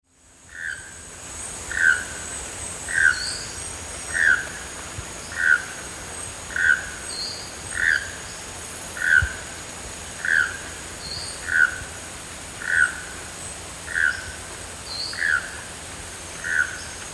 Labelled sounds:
Choco Toucan (Ramphastos brevis)
- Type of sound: song
- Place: Esmeraldas: 23 road km NNW Alto Tambo, 2 km N main road, Ecuador
- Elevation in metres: 250
- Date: 2002-02-15 16:02